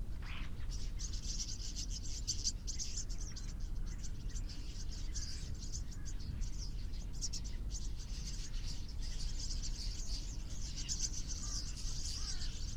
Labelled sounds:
Common Starling (Sturnus vulgaris)